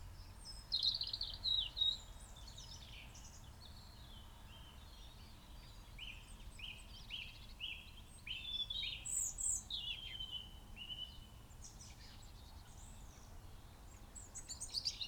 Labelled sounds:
European Robin (Erithacus rubecula)
- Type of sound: song